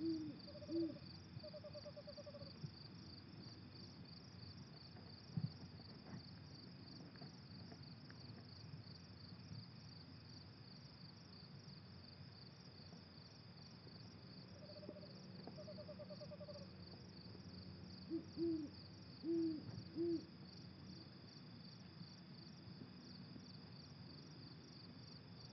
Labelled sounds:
Western Screech Owl (Megascops kennicottii)
- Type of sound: song